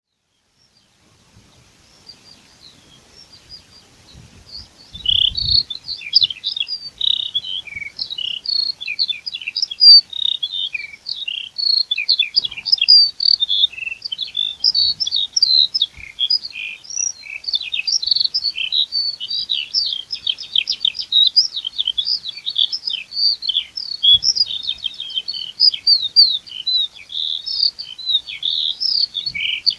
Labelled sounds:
Eurasian Skylark (Alauda arvensis)
- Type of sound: song
- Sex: male
- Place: Orela, Strelcha, Pazardzhik Province, Bulgaria
- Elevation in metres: 500
- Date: 2016-03-30 14:03